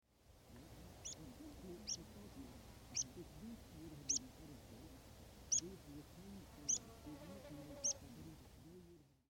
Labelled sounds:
Water Pipit (Anthus spinoletta)
- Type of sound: call
- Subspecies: blakistoni
- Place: Mankhan, Khovd, Mongolia
- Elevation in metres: 1300
- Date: 2022-09-06 07:00